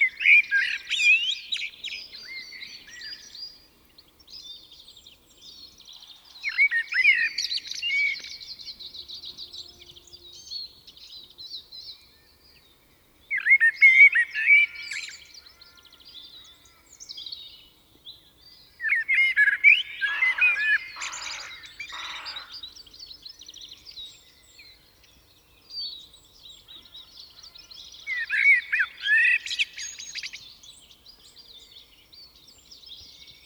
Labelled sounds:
Common Blackbird (Turdus merula)
- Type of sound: song